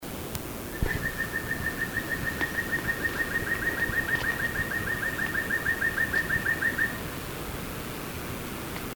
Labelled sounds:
Barred Antthrush (Chamaeza mollissima)
- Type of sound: song
- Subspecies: mollissima
- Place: Napo: pass of Cord. de los Guacamayos, Ecuador
- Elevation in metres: 2300
- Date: 1991-09-04